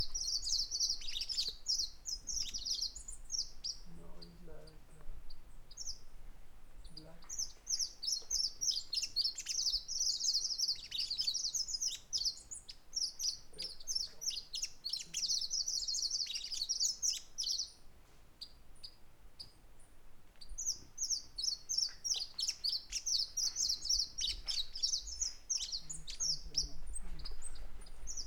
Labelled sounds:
Glossy Flowerpiercer (Diglossa lafresnayii)
- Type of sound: song
- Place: Reserva Yanacocha, Volcan Pichincha, Pichincha, Ecuador
- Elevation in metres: 3500
- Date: 2011-04-24 10:31